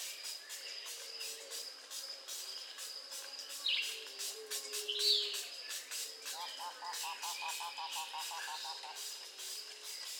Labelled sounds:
Mangrove Cuckoo (Coccyzus minor)
- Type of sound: call